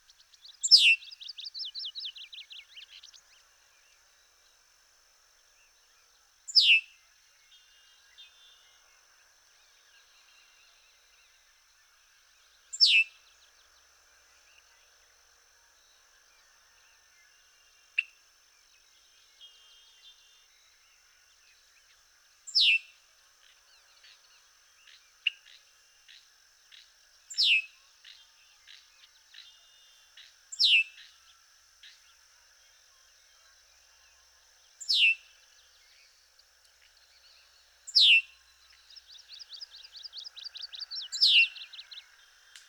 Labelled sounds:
Red-winged Blackbird (Agelaius phoeniceus)